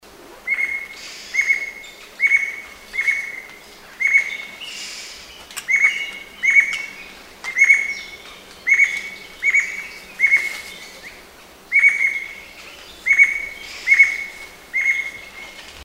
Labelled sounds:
Greater Necklaced Laughingthrush (Pterorhinus pectoralis)
- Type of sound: call
- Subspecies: pectoralis
- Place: Panbari Forest, Golaghat, Assam, India
- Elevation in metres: 100
- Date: 2012-11-25 11:00
- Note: Several birds seen in a large group moving through the canopy